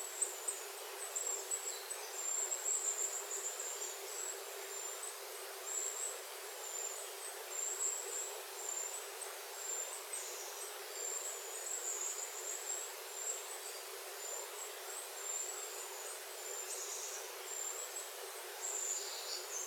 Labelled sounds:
Long-tailed Tit (Aegithalos caudatus)